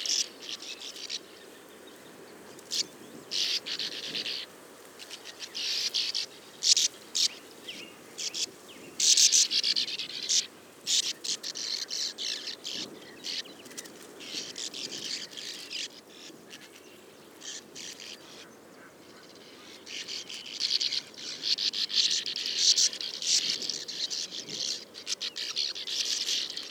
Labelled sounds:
Sand Martin (Riparia riparia)
- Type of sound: call